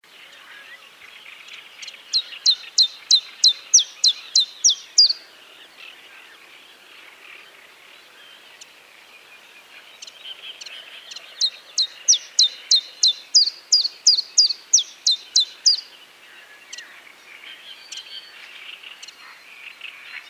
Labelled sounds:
Common Chiffchaff (Phylloscopus collybita)
- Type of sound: song
- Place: D, BB, OPR, Linum, Fischteiche, Germany
- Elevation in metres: 30
- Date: 2019-05-21 10:24